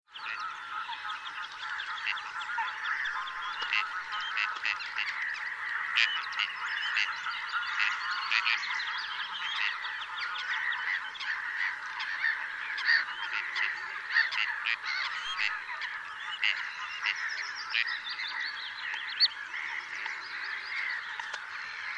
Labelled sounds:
Gadwall (Mareca strepera)
- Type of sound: song
- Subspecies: strepera
- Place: Hornborgarsjön, Västergötland, Sweden
- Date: 2008-05-01
- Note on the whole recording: Male play on water